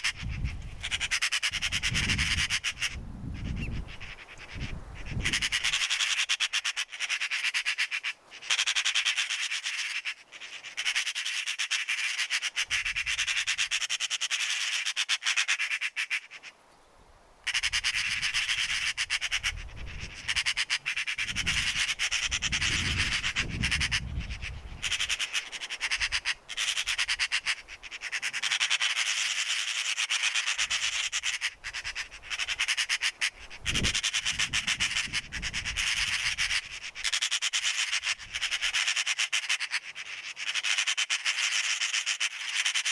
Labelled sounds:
Eurasian Magpie (Pica pica)
- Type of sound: call